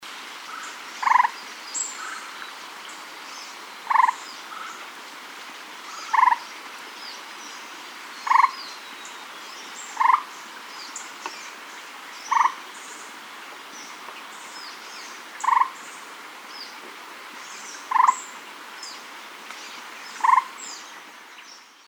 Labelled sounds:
Rufous-tailed Antthrush (Chamaeza ruficauda)
- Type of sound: call
- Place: Road to Pedra do Baú, Campos do Jordão, SP, Brazil
- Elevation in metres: 1400
- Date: 2002-04-03 06:06
- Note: Montane forest with bamboo